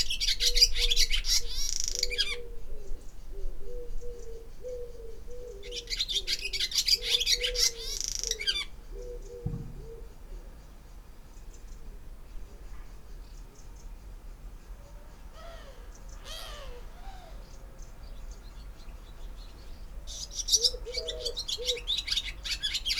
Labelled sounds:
Barn Swallow (Hirundo rustica)
- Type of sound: call